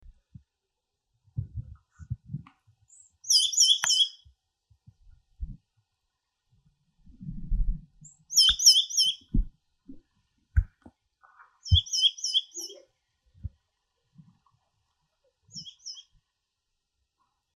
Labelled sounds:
Chiguanco Thrush (Turdus chiguanco)
- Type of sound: call, song
- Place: Puerto Madryn, Biedma, Chubut, Argentina
- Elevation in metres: 10
- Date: 2020-05-29 12:31